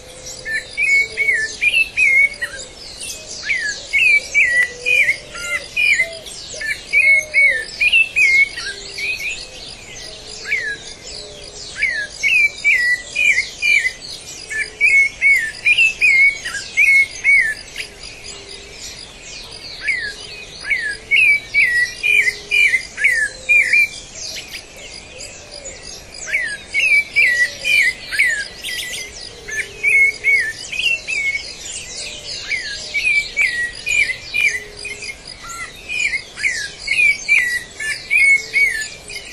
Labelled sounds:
Rufous-bellied Thrush (Turdus rufiventris)
- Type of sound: song